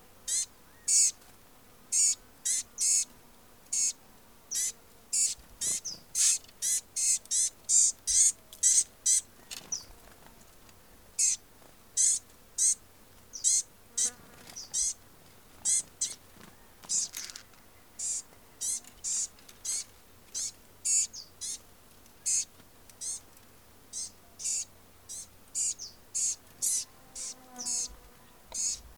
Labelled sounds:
Black-tailed Gnatcatcher (Polioptila melanura)
- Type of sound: begging